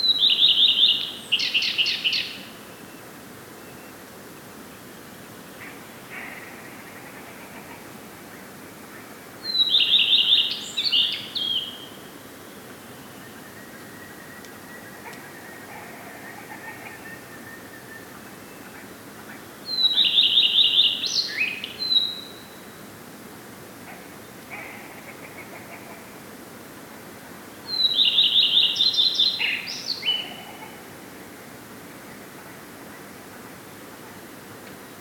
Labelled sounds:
Common Redstart (Phoenicurus phoenicurus)
- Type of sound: song